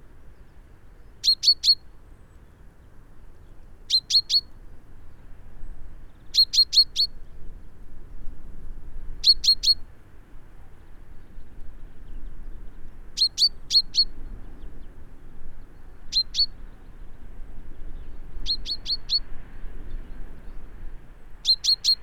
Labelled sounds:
Common Chaffinch (Fringilla coelebs)
- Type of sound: call